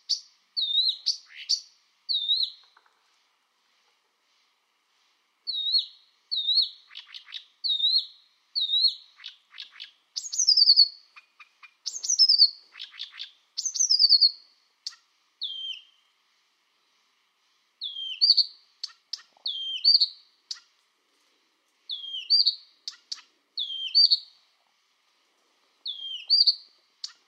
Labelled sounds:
Blyth's Reed Warbler (Acrocephalus dumetorum)
- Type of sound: song